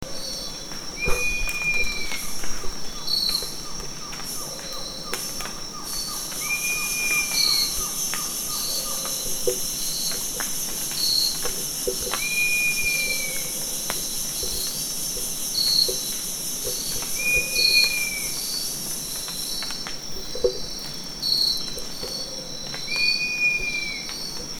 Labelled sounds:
Cinereous Mourner (Laniocera hypopyrra)
- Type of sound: call
- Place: RPPN Estação Veracel, Porto Seguro, Bahia, Brazil
- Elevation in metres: 90
- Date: 2015-08-22 06:30
- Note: FCF01485 - Fonoteca Casa da Floresta